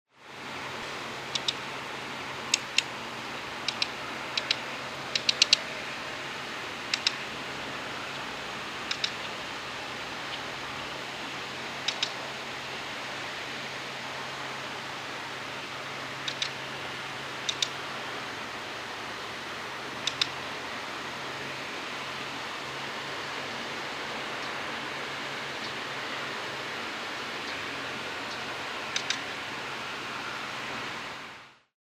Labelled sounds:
Green Kingfisher (Chloroceryle americana)
- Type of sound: call
- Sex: female
- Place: South Padre Is, Birding and Nature Center, Cameron County, Texas, United States
- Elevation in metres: 0
- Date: 2017-12-14 16:57
- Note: perched on railing